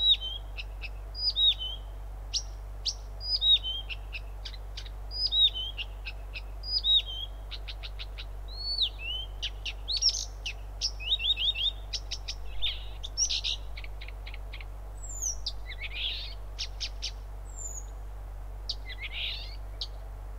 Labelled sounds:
Blyth's Reed Warbler (Acrocephalus dumetorum)